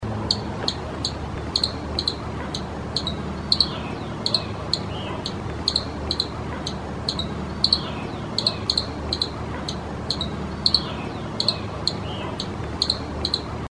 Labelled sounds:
White-throated Treerunner (Pygarrhichas albogularis)
- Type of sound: call
- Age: adult
- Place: Curacaví, Melipilla, Región Metropolitana, Chile
- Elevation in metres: 400
- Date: 2020-12-19 11:30